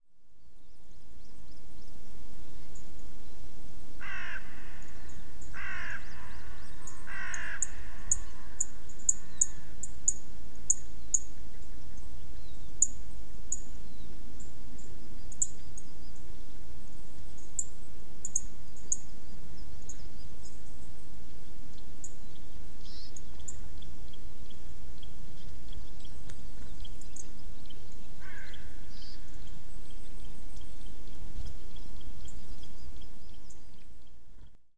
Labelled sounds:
Rustic Bunting (Emberiza rustica)
- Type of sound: call, flight call
- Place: Robertsfors Ö, Robertsfors Municipality, Västerbottens län, Sweden
- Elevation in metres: 0
- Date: 2023-09-03 07:00